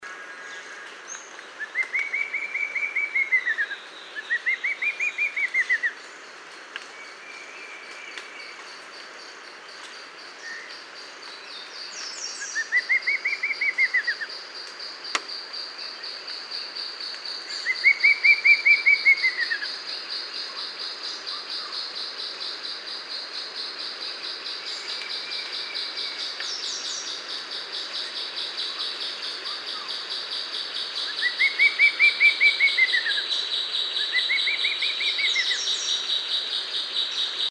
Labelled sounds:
Spot-breasted Antvireo (Dysithamnus stictothorax)
- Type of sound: song
- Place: Parque do Zizo, Sao Paulo state, Brazil
- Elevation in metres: 700
- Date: 2006-11-10 06:36